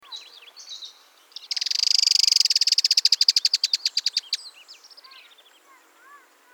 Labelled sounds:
Great Spinetail (Synallaxis hypochondriaca)
- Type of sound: song
- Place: NW of San Marcos, Cajamarca, Peru
- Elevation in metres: 2500
- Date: 2010-01-15 13:40